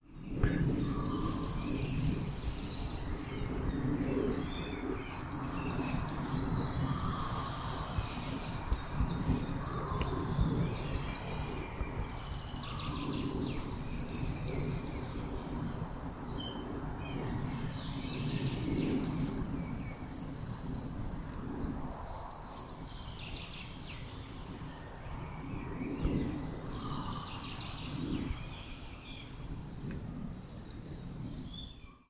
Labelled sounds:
Coal Tit (Periparus ater)
- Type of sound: song
- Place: Jezerce, Općina Plitvička Jezera, Lika-Senj County, Croatia
- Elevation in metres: 750
- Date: 2014-04-20 08:00